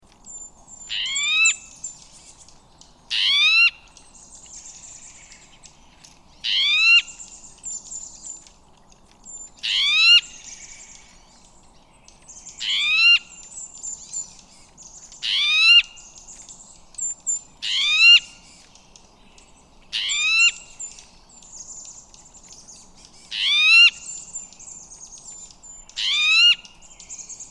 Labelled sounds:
Spotted Towhee (Pipilo maculatus)
- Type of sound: call
- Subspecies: oregonus
- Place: Cougar Mountain Regional Wildland Park, King Co., Washington, United States
- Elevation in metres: 430
- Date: 2011-04-20 07:45